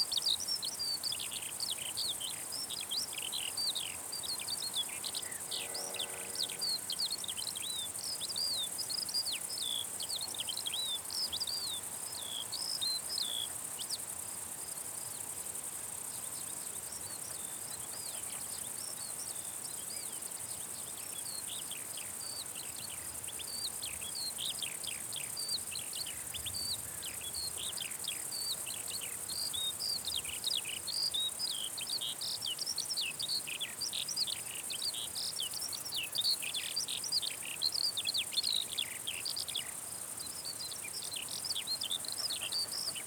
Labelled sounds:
Eurasian Skylark (Alauda arvensis)
- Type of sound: song